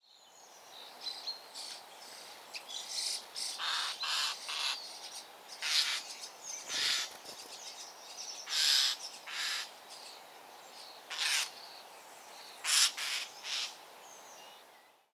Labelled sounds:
Common Starling (Sturnus vulgaris)
- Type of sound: call
- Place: Tori, Tori Parish, Pärnu maakond, Estonia
- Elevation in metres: 20
- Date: 2023-06-25 06:00